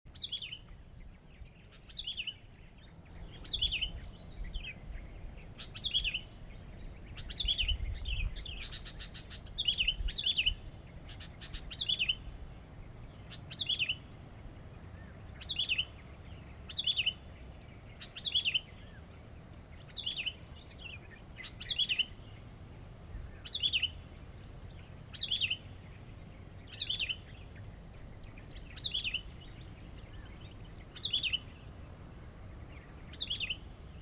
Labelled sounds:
Sooty-headed Bulbul (Pycnonotus aurigaster)
- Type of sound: call
- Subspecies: aurigaster
- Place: Serangan island (center), Bali, Indonesia
- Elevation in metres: 10
- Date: 2015-10-12 08:00
- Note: bird in the tree above me